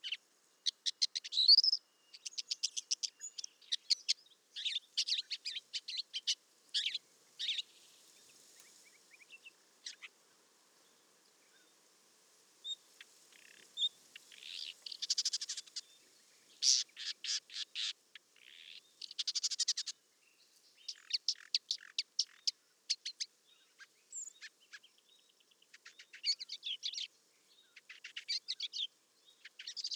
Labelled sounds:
Woodchat Shrike (Lanius senator)